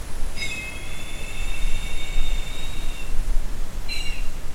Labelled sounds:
Black-collared Hawk (Busarellus nigricollis)
- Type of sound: call
- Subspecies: nigricollis
- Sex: female
- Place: San Martín, Meta, Colombia
- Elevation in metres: 170
- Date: 2018-11-21 11:13